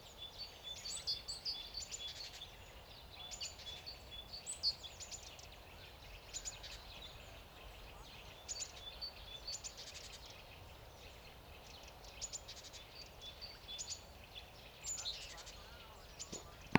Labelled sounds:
Great Tit (Parus major)